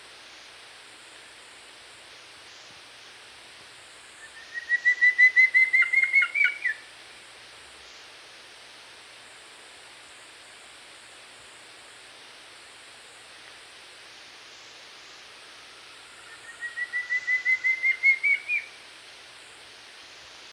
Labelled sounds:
Speckle-breasted Antpitta (Cryptopezus nattereri)
- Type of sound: song